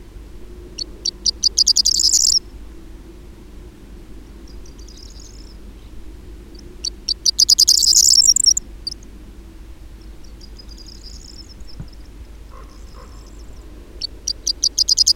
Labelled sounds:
Corn Bunting (Emberiza calandra)